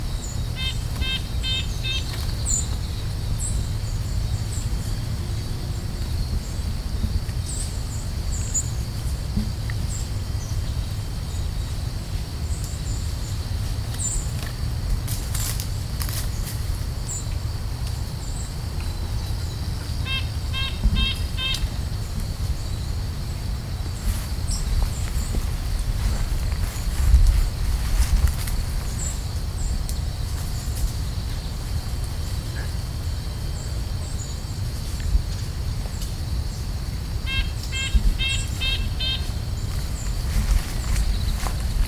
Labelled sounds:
Red-breasted Nuthatch (Sitta canadensis)
- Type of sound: song
- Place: Sandy Hook, Monmouth Co., NJ, United States
- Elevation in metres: 0
- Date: 2020-10-09 07:00